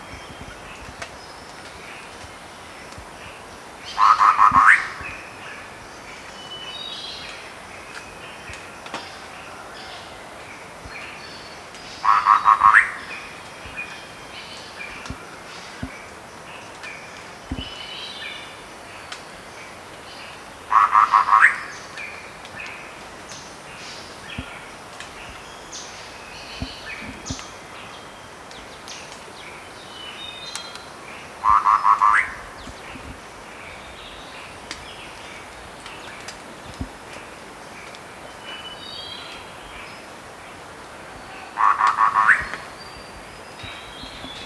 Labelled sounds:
White-browed Scimitar Babbler (Pomatorhinus schisticeps)
- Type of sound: call
- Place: Giang Ly trail, lower Bidoup NP, Lâm Đồng, Vietnam
- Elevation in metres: 1500
- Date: 2023-03-08 07:59